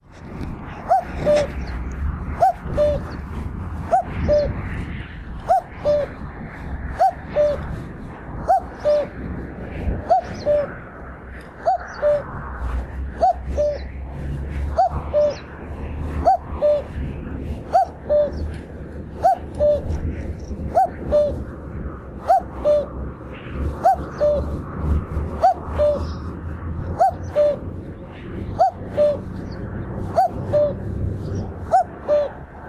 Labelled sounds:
Common Cuckoo (Cuculus canorus)
- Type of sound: song
- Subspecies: bakeri
- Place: Hainan, Qinghai, China
- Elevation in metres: 2900
- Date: 2013-06-23 07:00